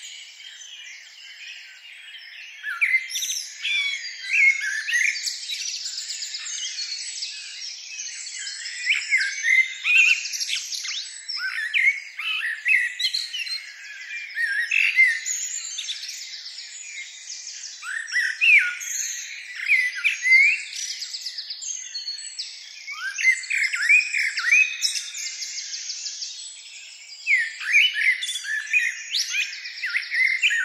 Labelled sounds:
Common Blackbird (Turdus merula)
- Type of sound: song